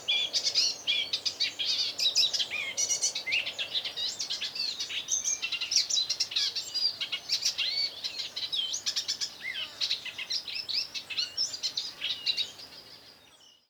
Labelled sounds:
Western Olivaceous Warbler (Iduna opaca)
- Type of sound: song